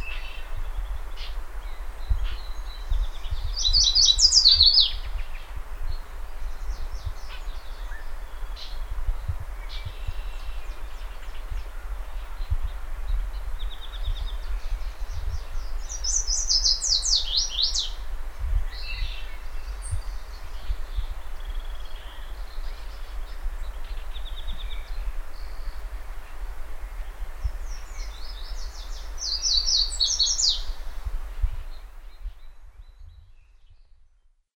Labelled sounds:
American Yellow Warbler (Setophaga aestiva)
- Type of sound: song